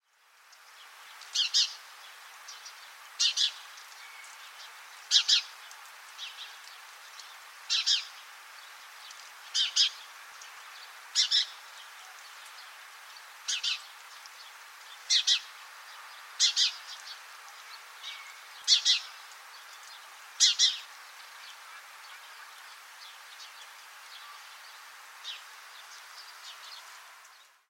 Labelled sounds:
House Sparrow (Passer domesticus)
- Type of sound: call
- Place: Rua Monte de Castro, São vicente, Braga, Portugal
- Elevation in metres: 190
- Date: 2024-01-10 10:30